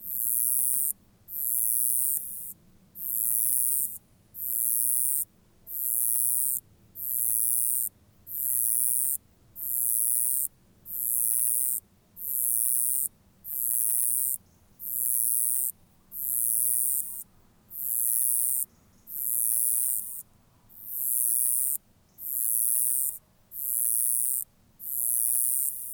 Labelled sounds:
Rough Saddle Bush-cricket (Uromenus rugosicollis)
- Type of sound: calling song